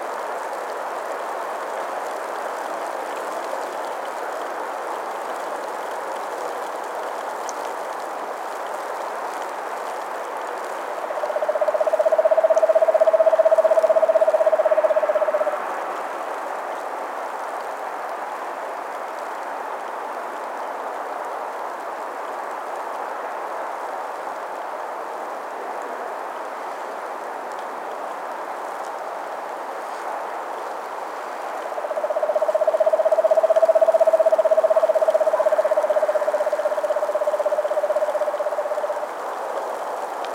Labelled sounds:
Eastern Screech Owl (Megascops asio)
- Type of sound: call